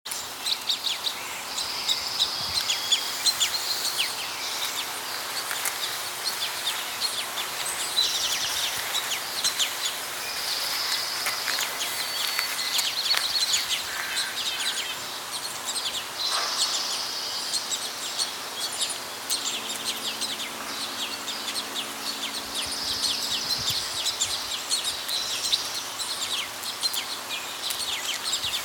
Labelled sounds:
Red Crossbill (Loxia curvirostra)
- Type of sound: begging call
- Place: San Juan Commons (near Port Townsend), Jefferson County, Washington, United States
- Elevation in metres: 10
- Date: 2021-06-24 09:00
- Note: begging chi-too calls; multiple birds